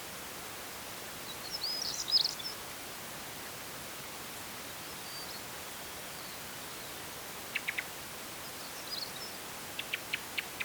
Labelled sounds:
European Stonechat (Saxicola rubicola)
- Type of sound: song